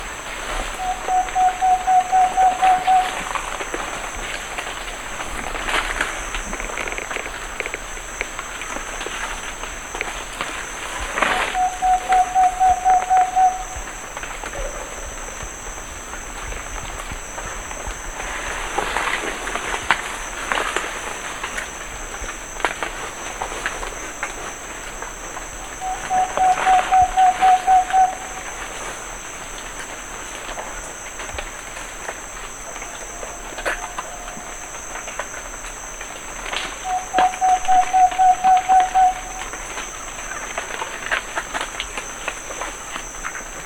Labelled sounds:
Thrush-like Antpitta (Myrmothera campanisona)
- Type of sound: song
- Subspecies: campanisona
- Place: Rio Grande, Sierra de Imataca, Bolivar, Venezuela
- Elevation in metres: 320
- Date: 1994-07-15
- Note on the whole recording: Responding to playback, two birds. Unknown antbird in background